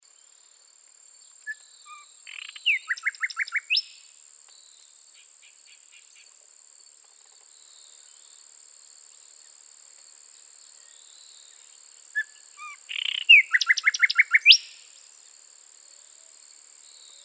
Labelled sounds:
Sinaloa Wren (Thryophilus sinaloa)
- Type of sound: song
- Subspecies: cinereus
- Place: Road to Santa Rosa at km 243 on Hwy 16, Sonora, Mexico
- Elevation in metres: 900
- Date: 2013-08-17 07:44
- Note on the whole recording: Individual No 2 recorded on this date (No 1 is XC338029)